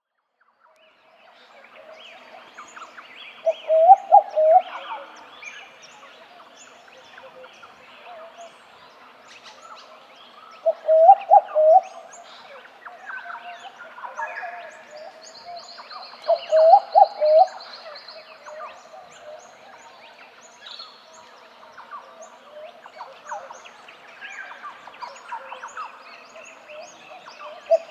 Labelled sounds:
Bar-shouldered Dove (Geopelia humeralis)
- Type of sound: song
- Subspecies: inexpectata
- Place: Twelve Mile Lagoon, Lakefield National Park, Queensland, Australia
- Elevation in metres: 50
- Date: 2018-09-04 08:00